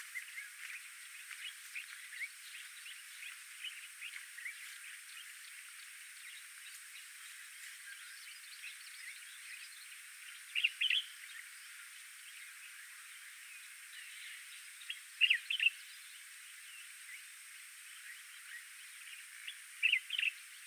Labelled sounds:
Dark-capped Bulbul (Pycnonotus tricolor)
- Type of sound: song